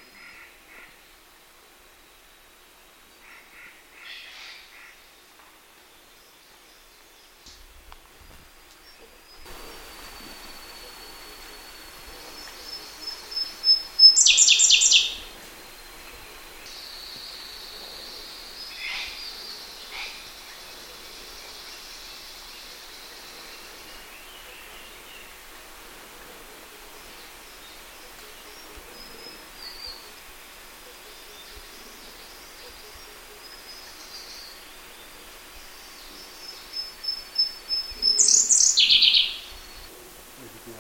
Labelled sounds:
Indian Blue Robin (Larvivora brunnea)
- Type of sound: song